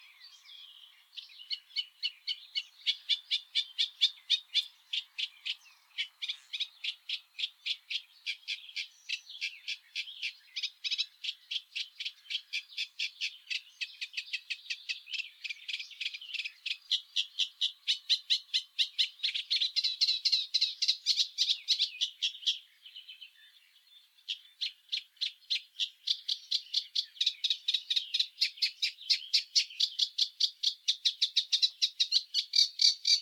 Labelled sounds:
Eurasian Reed Warbler (Acrocephalus scirpaceus)
- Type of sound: song
- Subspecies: scirpaceus
- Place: Neeracherried ZH, Switzerland
- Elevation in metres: 410
- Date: 2010-05-23